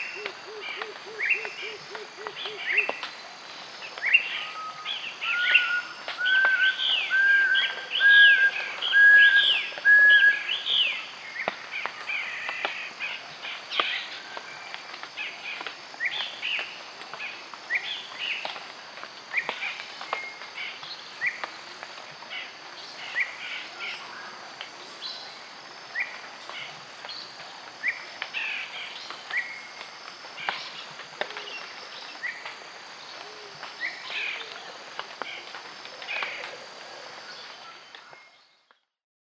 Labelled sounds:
Spotted Honeyeater (Xanthotis polygrammus)
- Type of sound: call